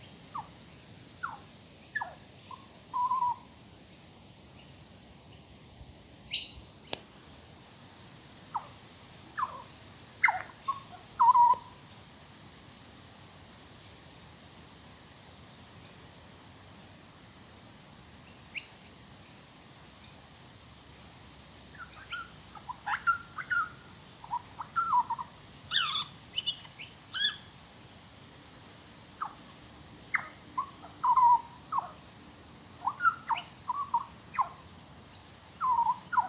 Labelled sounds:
Grey Butcherbird (Cracticus torquatus)
- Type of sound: subsong
- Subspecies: torquatus
- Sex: male
- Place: Aspley, Brisbane City, Queensland, Australia
- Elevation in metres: 30
- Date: 2021-02-24 15:20
- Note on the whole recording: subadult calling while foraging by sally-pouncing; practising song